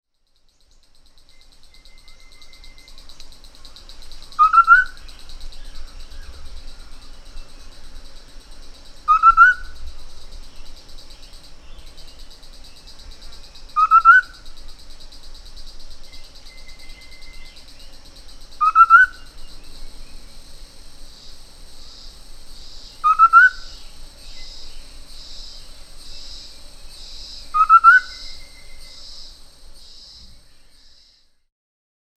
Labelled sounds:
Streak-breasted Scimitar Babbler (Pomatorhinus ruficollis)
- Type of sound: song
- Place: Tam Dao, Vietnam
- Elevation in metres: 800